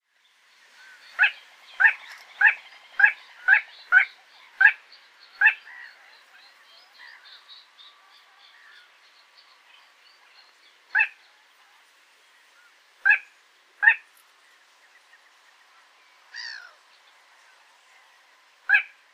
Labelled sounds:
Little Crake (Zapornia parva)
- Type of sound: song
- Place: Wetering, Steenwijkerland, Overijssel, Netherlands
- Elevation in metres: 0
- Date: 2016-06-18 10:00